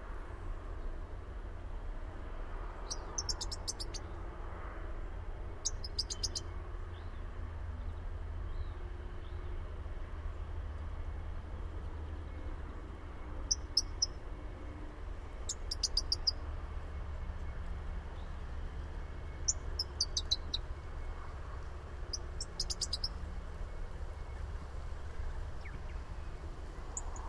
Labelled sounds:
Pyrrhuloxia (Cardinalis sinuatus)
- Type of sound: song